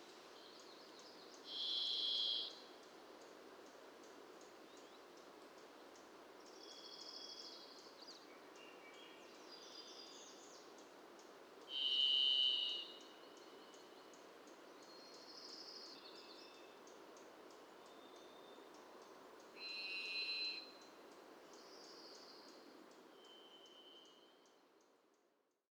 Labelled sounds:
Varied Thrush (Ixoreus naevius)
- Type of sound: song